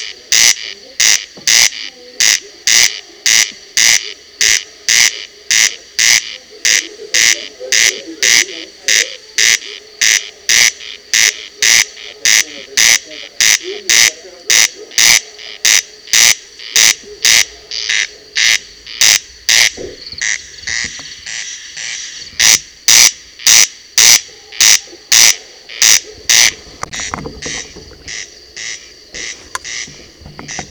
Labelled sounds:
Corn Crake (Crex crex)
- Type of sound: song